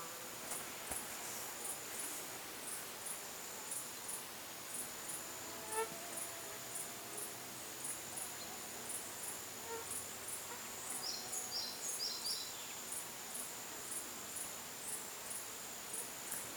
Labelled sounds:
Red-breasted Flycatcher (Ficedula parva)
- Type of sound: song